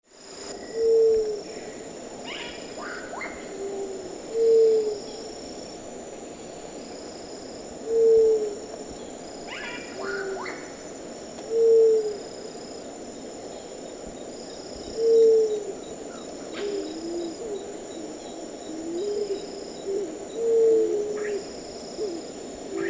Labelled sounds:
Grey-fronted Dove (Leptotila rufaxilla)
- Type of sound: song
- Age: adult
- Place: Camacan, Bahia, Brazil
- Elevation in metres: 360
- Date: 2017-05-16 08:30